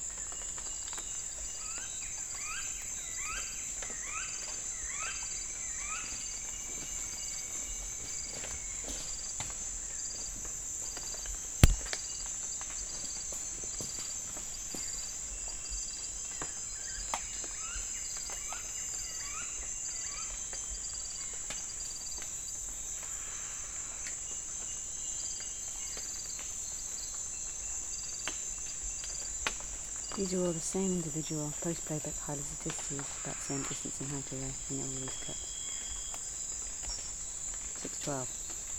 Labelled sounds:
Bar-bellied Woodcreeper (Hylexetastes stresemanni)
- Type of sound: ? song